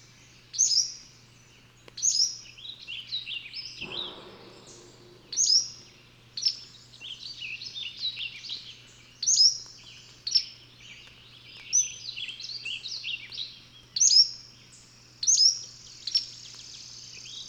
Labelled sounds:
Pacific-slope Flycatcher (Empidonax difficilis)
- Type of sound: song